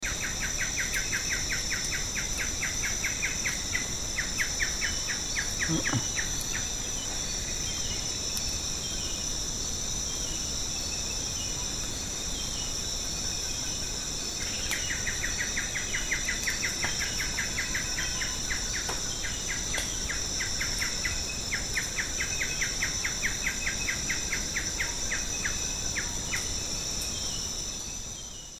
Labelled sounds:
Icterine Greenbul (Phyllastrephus icterinus)
- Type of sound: alarm call
- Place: Forêt d'Ebogo, Nyong-et-So, Cameroon
- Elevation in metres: 650
- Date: 2012-12-16 09:20